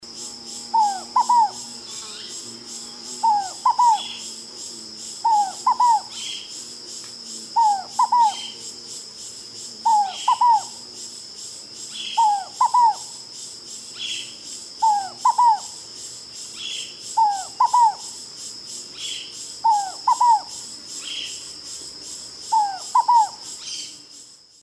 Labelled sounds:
Scaled Dove (Columbina squammata)
- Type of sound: song
- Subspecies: squammata
- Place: Pirapora, MG. Córrego dos Ovos, Brazil
- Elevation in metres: 540
- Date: 2002-02-12 08:34
- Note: Gallery forest in caatinga